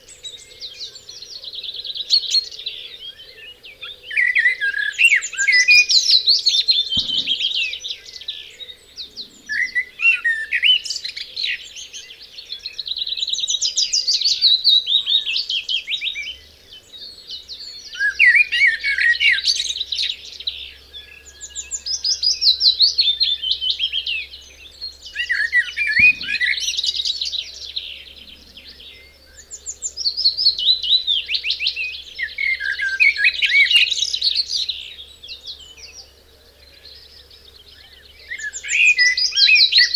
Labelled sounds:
Willow Warbler (Phylloscopus trochilus)
- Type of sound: song